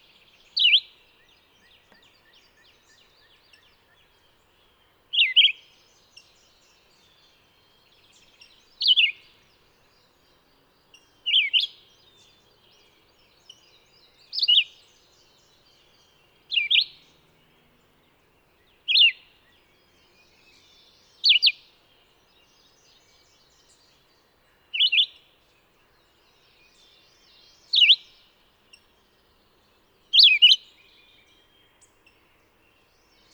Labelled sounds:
Red-eyed Vireo (Vireo olivaceus)
- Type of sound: song